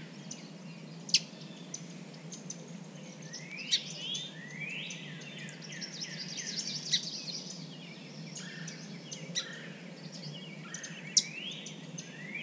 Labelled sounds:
Song Sparrow (Melospiza melodia)